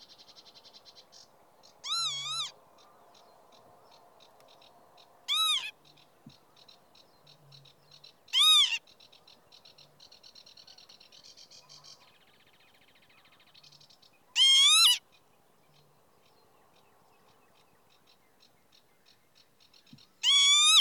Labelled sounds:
Northern Lapwing (Vanellus vanellus)
- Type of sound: call
- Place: Asköviken, Västerås, Sweden
- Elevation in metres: 10
- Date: 2015-05-16 02:43
- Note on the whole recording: Calls from a bird on the ground, quite close but too dark to be seen